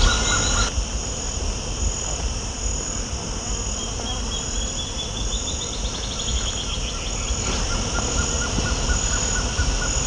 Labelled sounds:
Band-tailed Antbird (Hypocnemoides maculicauda)